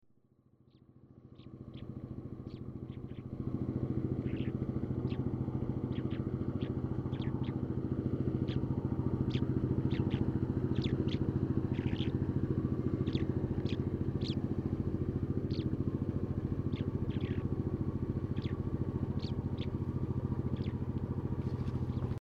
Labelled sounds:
Bimaculated Lark (Melanocorypha bimaculata)
- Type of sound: flight call
- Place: Duba, Tabuk Province, Saudi Arabia
- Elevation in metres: 10
- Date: 2020-10-23 07:00